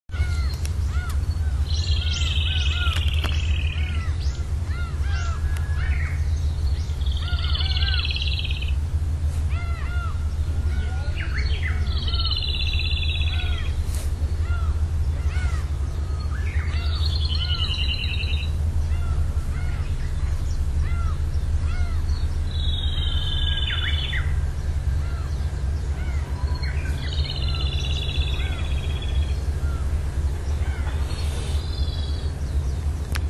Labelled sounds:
Rufous-tailed Robin (Larvivora sibilans)
- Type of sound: song
- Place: Hegura Island, Japan
- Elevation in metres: 10
- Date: 2012-05-02 06:00